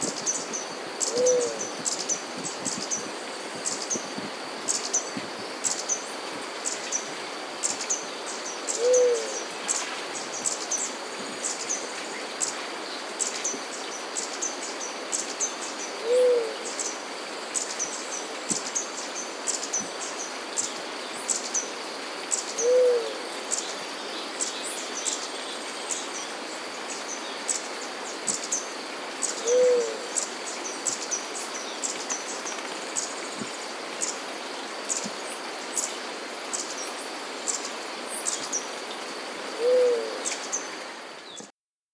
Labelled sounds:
Tolima Dove (Leptotila conoveri)
- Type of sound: song
- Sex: female
- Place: Ukuku Rural Lodge, Juntas, Ibague, Tolima, Colombia @ (4.5585, -75.3275), Colombia
- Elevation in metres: 1900
- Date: 2020-02-16 08:30